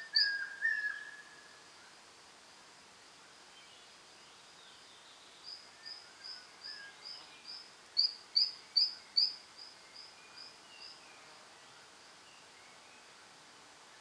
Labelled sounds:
Chestnut-crowned Antpitta (Grallaria ruficapilla)
- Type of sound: song